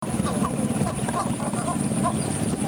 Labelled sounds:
Indian Pond Heron (Ardeola grayii)
- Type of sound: call
- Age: adult
- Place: Kyaiklat, Pyapon, Ayeyarwady, Myanmar
- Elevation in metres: 0
- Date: 2017-07-17 09:00